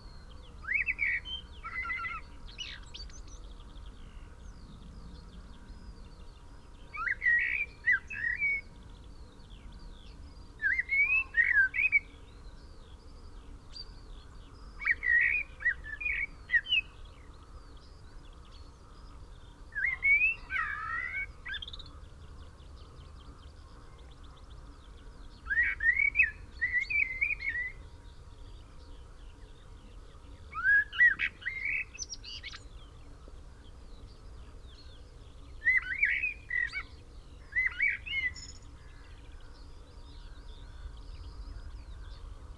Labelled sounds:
Common Blackbird (Turdus merula)
- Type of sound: song